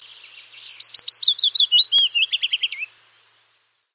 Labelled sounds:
Willow Warbler (Phylloscopus trochilus)
- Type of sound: song
- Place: Neringa, Lithuania
- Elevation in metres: 0
- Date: 2005-05-26 10:30